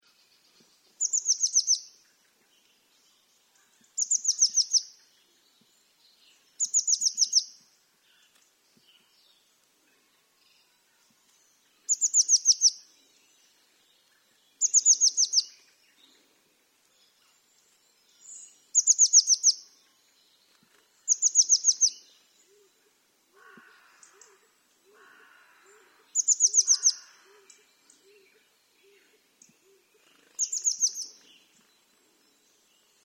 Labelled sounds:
Eurasian Blue Tit (Cyanistes caeruleus)
- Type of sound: call
- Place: Navàs, El Bages, Catalunya, Spain
- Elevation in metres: 550
- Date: 2022-03-06 10:00